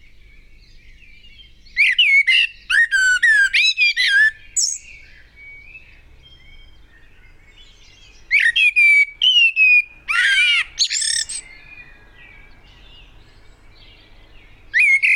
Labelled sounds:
Common Blackbird (Turdus merula)
- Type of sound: song